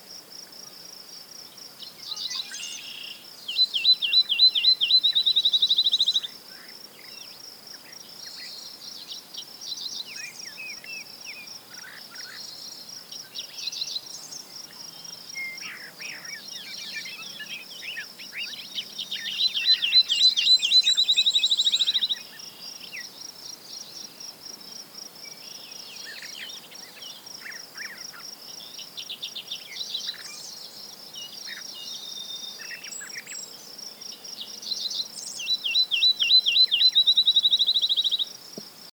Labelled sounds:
Field Sparrow (Spizella pusilla)
- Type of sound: song